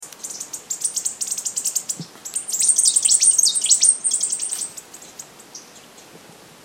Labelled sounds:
Black-chested Sparrow (Peucaea humeralis)
- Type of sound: call
- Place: Zona arqueológica de Xochicalco, Morelos, Mexico
- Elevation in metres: 1300
- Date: 2018-03-04 08:19